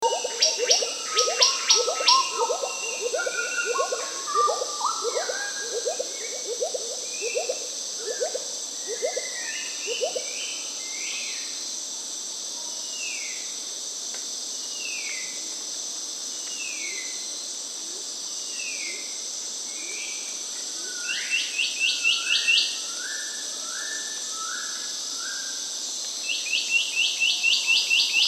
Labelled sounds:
Biak Black Flycatcher (Myiagra atra)
- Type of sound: call, song
- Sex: male
- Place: Biak, Papua Barat (West Papua), Indonesia
- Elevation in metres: 120
- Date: 2013-07-16 09:00
- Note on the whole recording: Same male as XC166977. Harsh calls at the beginning and at 0:48, followed by song phrases (e.g. at 0:22)